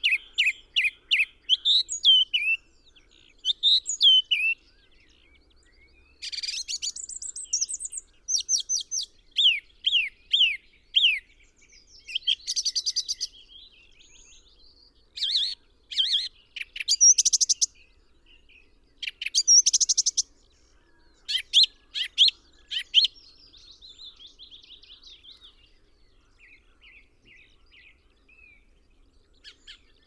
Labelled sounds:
Song Thrush (Turdus philomelos)
- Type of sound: song